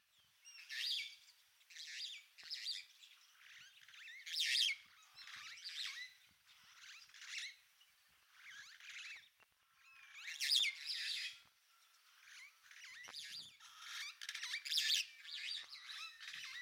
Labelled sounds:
Long-tailed Glossy Starling (Lamprotornis caudatus)
- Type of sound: call
- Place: Simal, Fatick, Senegal
- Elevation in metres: 10
- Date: 2015-05-25 07:00